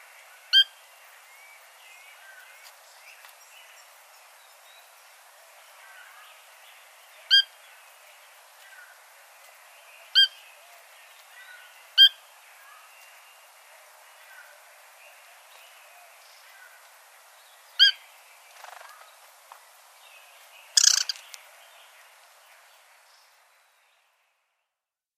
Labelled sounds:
Mouse-colored Tapaculo (Scytalopus speluncae)
- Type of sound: call
- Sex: female
- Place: Itatiaia National Park - Agulhas Negras road, Brazil
- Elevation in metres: 2100
- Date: 2016-09-18 16:30